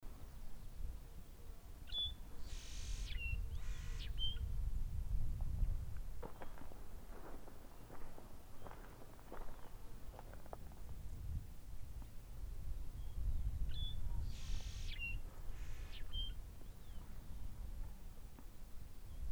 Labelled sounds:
Black-hooded Sierra Finch (Phrygilus atriceps)
- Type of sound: song
- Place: Rio Seco, Yavi, Jujuy, Argentina
- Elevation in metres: 3500
- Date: 2012-02-14 16:00